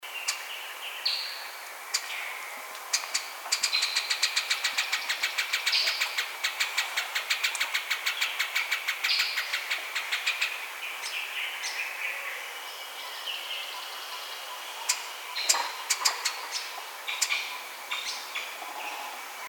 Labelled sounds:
Red-tailed Bristlebill (Bleda syndactylus)
- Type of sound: call
- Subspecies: woosnami
- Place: Zimmerman Plot, Kakamega Forest, Kenya
- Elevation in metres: 1600
- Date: 2018-11-23 11:44